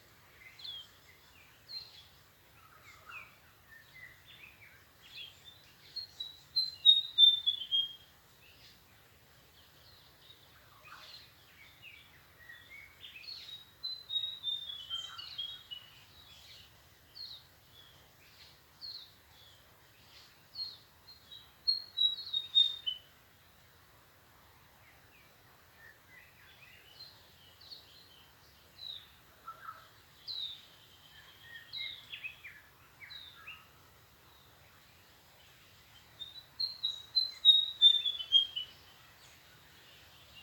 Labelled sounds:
Northern Fantail (Rhipidura rufiventris)
- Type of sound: song
- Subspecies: isura
- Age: adult
- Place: Lee Point, Darwin Municipality, Northern Territory, Australia
- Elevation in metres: 10
- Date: 2021-12-12 10:51